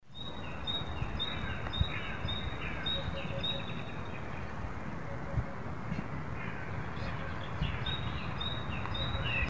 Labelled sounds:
Great Tit (Parus major)
- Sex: male
- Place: Thessaloniki, Greece
- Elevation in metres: 250
- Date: 2017-05-23 11:00
- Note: Recorded in a forest of pine trees. Noerh Greece, very close to the town of Thessaloniki